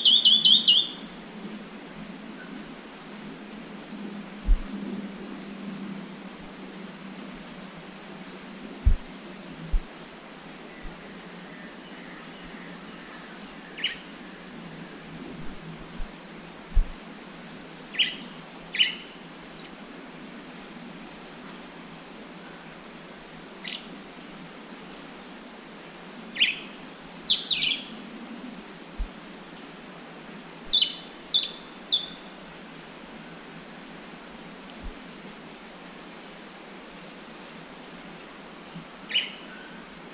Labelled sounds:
Yellow-legged Thrush (Turdus flavipes)
- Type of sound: song